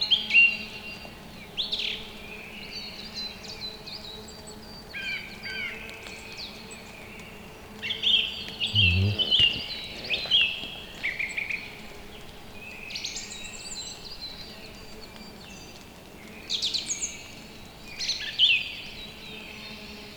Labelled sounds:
Song Thrush (Turdus philomelos)
- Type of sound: song